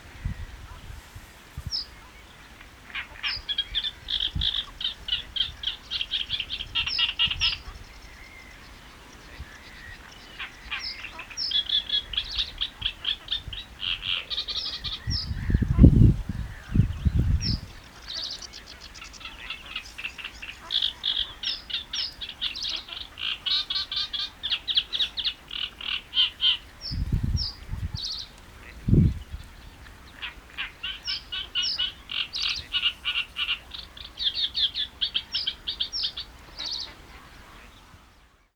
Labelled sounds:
Great Reed Warbler (Acrocephalus arundinaceus)
- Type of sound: song